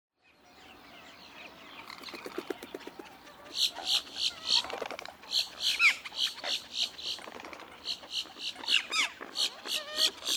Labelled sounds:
Boat-tailed Grackle (Quiscalus major)
- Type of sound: call, flight song, song
- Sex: male
- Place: Viera Wetlands, Florida, United States
- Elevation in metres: 10
- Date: 2014-02-27 11:02
- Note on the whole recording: male called and sang from road through marsh; multiple times it would fly, while singing, in a circle around the nearby marsh and then return to the road and sing and call some more 1/2 dozen more grackles in background interval around 2:30 shortened to eliminate human noise